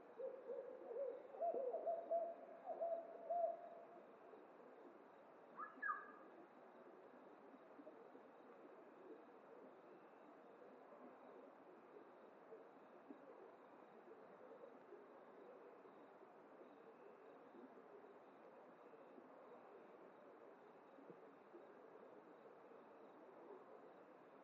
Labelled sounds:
Fulvous Owl (Strix fulvescens)
- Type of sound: song